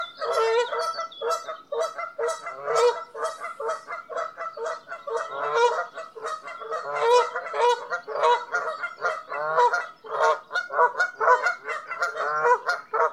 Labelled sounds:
Canada Goose (Branta canadensis)
- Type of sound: call
- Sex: female, male
- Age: adult
- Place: Urdenbacher Kämpen, Düsseldorf, Nordrhein-Westfalen, Germany
- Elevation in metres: 40
- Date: 2022-04-28 08:00